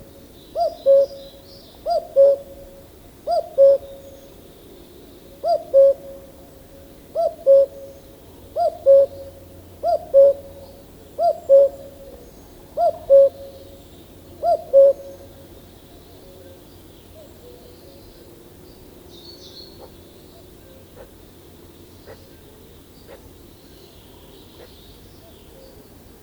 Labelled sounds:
Common Cuckoo (Cuculus canorus)
- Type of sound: song